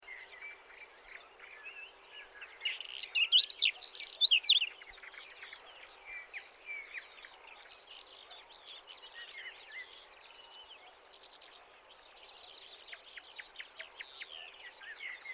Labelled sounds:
Whinchat (Saxicola rubetra)
- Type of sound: song
- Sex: male
- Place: Gmina Wiśniewo (near Bogurzynek), mławski, mazowieckie, Poland
- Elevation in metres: 110
- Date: 2015-05-01 06:30
- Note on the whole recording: In 0:02 mimics a Gray Partridge, 0:22 mimics a Eurasian Blackcap and Thrush Nightingale